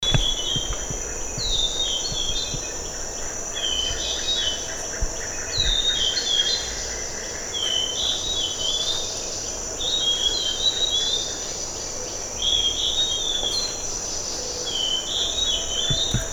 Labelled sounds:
Forest Robin (Stiphrornis erythrothorax)
- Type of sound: song
- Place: Jomoro, Western Region, Ghana
- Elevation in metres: 80
- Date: 2016-11-14 08:00